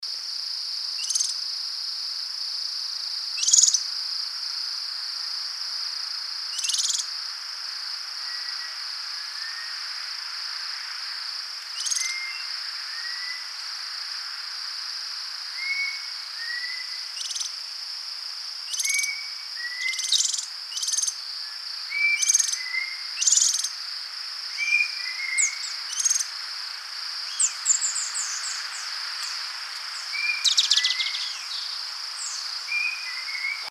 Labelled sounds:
Everett's White-eye (Zosterops everetti)
- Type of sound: call
- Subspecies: everetti
- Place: Nug-As Forest, Alcoy, Cebu, Central Visayas, Philippines
- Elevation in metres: 750
- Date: 2020-02-29 06:08